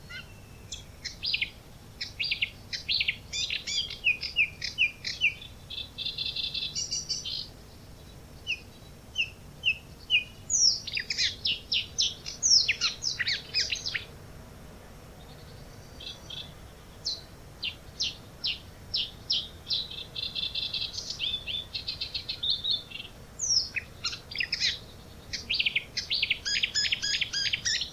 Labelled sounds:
Marsh Warbler (Acrocephalus palustris)
- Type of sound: song